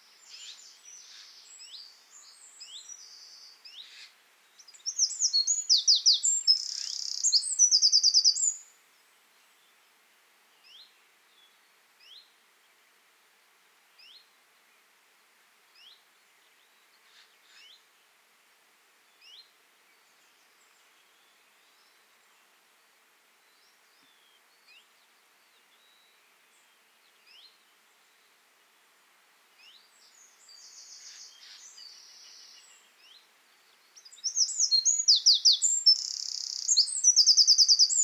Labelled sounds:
Eurasian Wren (Troglodytes troglodytes)